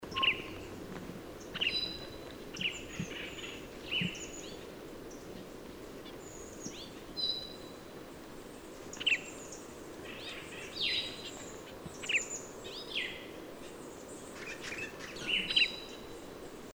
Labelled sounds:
Grey Silky-flycatcher (Ptiliogonys cinereus)
- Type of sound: call
- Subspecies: otofuscus
- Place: Mesa de Arturo area, above Urique, Chihuahua, Mexico
- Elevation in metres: 1900
- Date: 2013-08-12 11:11
- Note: species seen at this location, but not actually making the call